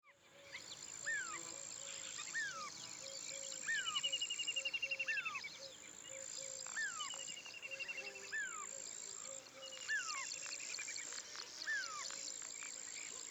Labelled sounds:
Afghan Babbler (Argya huttoni)
- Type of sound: alarm call, begging call
- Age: juvenile
- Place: Horolazim wetland, Khuzestan Province, Iran
- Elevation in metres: 0
- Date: 2017-04-14 09:24
- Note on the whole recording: The high pitc call is begging juvenil. The more soft "pju" is alarm call adult